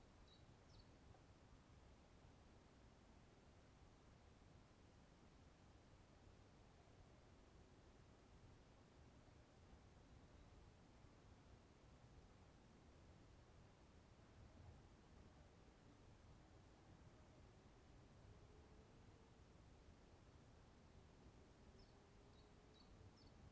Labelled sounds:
Common Chiffchaff (Phylloscopus collybita)